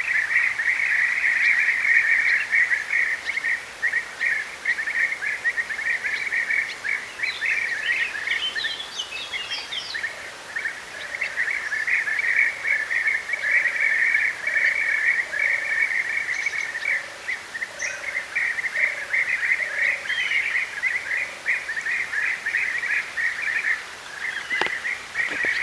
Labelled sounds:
European Bee-eater (Merops apiaster)
- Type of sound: song